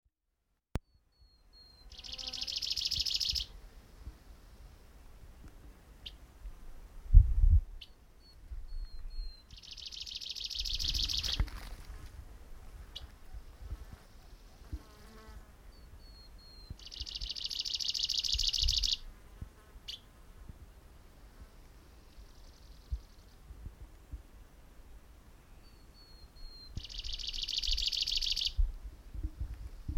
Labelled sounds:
Cinnamon Bracken Warbler (Bradypterus cinnamomeus)
- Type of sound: song
- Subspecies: nyassae
- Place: Phalombe, Southern Region, Malawi
- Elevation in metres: 2200
- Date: 2013-12-18 07:00